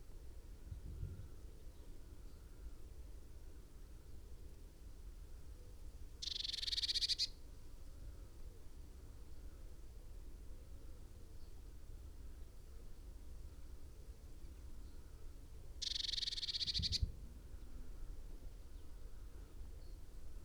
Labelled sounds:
Eurasian Blue Tit (Cyanistes caeruleus)
- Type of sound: call